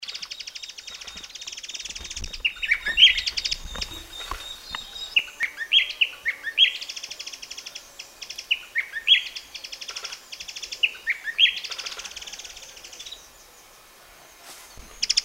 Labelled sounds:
Archbold's Newtonia (Newtonia archboldi)
- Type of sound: song
- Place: Parc Mosa, Ifaty, Toliara, Madagascar
- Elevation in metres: 20
- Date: 2013-12-27 08:30